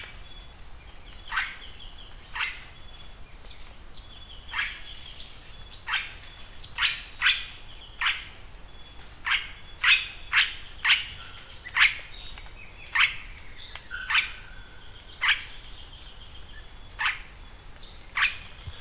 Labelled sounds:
Red-rumped Cacique (Cacicus haemorrhous)
- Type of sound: call
- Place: Ubatuba - Folha Seca road, Sao Paulo, Brazil
- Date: 2004-07-23 09:00
- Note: ID certainty 100%. (Archiv. tape 323 side A track 21 seq. B)